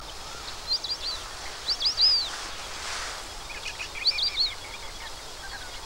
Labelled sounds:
White-faced Whistling Duck (Dendrocygna viduata)
- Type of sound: call
- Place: Taim area, Rio Grande do Sul, Brazil
- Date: 2005-08-07 12:00
- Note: ID certainty 100%. (Archiv. tape 381 side B track 37 seq. C)